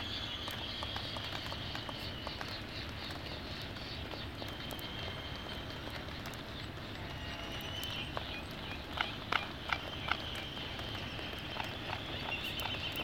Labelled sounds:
Laysan Albatross (Phoebastria immutabilis)
- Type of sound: bill clappering